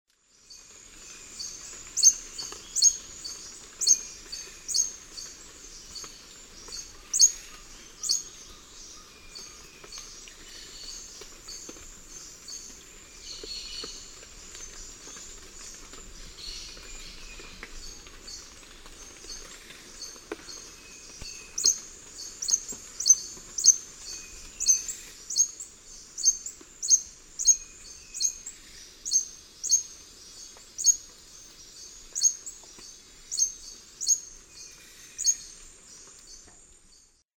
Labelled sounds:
Great-billed Hermit (Phaethornis malaris)
- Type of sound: songs at lek
- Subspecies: moorei
- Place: Orellana: Right (s) bank Río Napo opposite 'La Selva Lodge' and 'Sacha Lodge', Ecuador
- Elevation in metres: 235